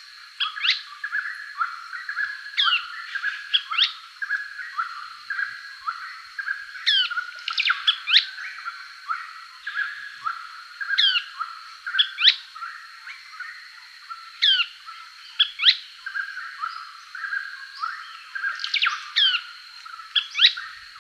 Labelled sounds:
Plain-crowned Spinetail (Synallaxis gujanensis)